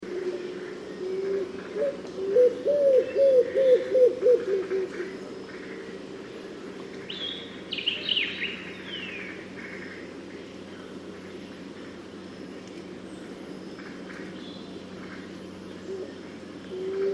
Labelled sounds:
Eastern Bronze-naped Pigeon (Columba delegorguei)
- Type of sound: song
- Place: Dlinza Forest, Eshowe, South Africa
- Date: 2007-01-03